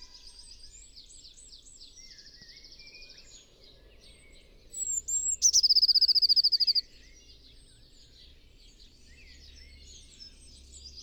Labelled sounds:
Eurasian Blue Tit (Cyanistes caeruleus)